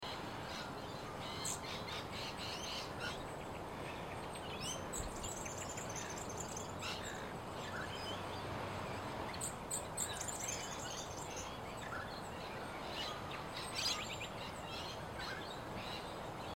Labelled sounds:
Red-backed Fairywren (Malurus melanocephalus)
- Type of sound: call
- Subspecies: melanocephalus
- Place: Fingal Head, New South Wales, Australia
- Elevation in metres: 0
- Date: 2014-07-02 08:00
- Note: A family group calling from thick undergrowth at a beach